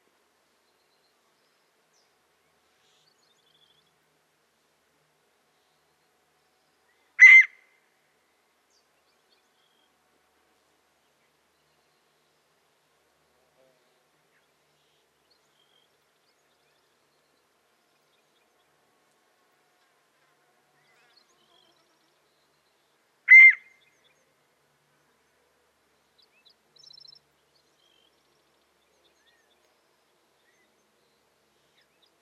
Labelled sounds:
Scaled Quail (Callipepla squamata)